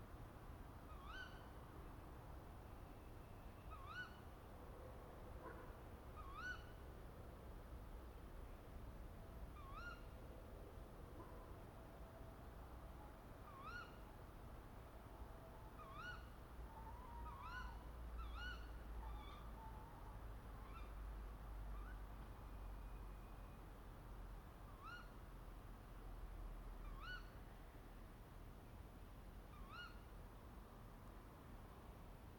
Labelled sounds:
Tawny Owl (Strix aluco)
- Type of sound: call